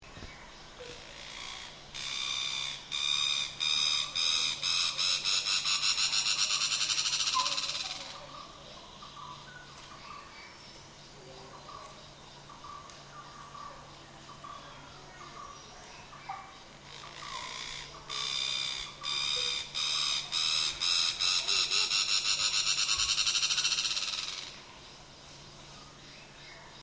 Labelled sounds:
Fire-tufted Barbet (Psilopogon pyrolophus)
- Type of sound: song
- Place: Selangor; Fraser's Hill, Malaysia
- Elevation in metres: 1200
- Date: 2009-09-25